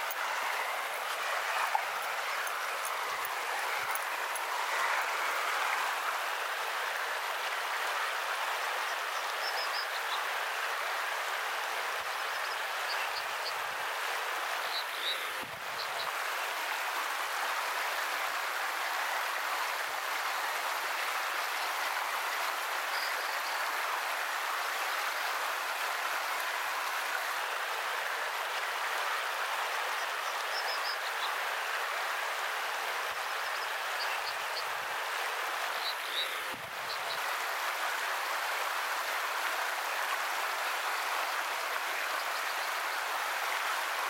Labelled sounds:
American Dipper (Cinclus mexicanus)
- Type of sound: call